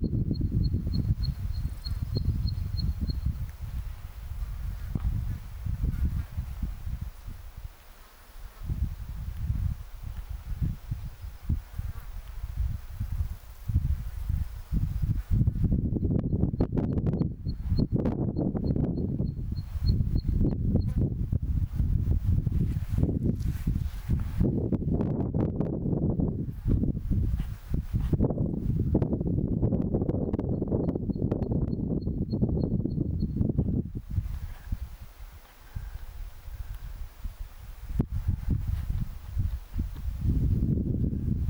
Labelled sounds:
Neddicky (Cisticola fulvicapilla)
- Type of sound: call